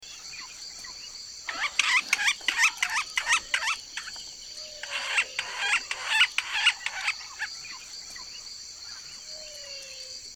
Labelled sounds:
Green-barred Woodpecker (Colaptes melanochloros)
- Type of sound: call
- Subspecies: nattereri
- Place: Fazenda Santa Tereza, Rio Pixaim, Mato Grosso, Brazil
- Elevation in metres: 110
- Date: 2012-10-12 17:30
- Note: 'wicka' calls from a pair of birds in response to playback